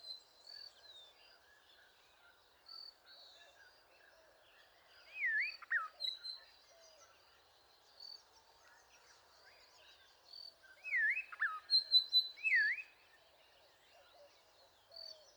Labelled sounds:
Blue Mockingbird (Melanotis caerulescens)
- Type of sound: song